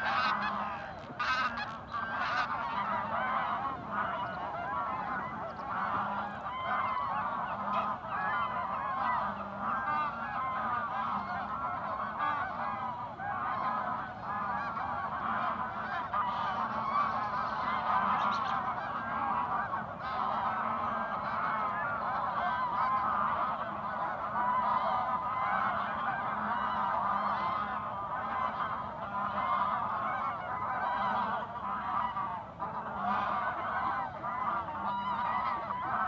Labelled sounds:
Greylag Goose (Anser anser)
- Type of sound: flight call